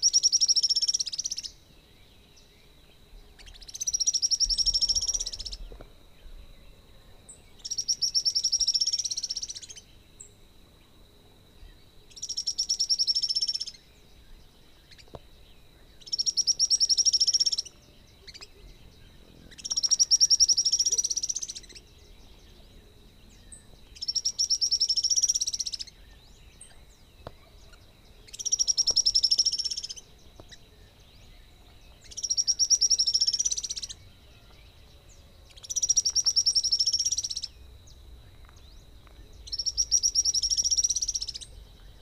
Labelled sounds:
Stripe-crowned Spinetail (Cranioleuca pyrrhophia)
- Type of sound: song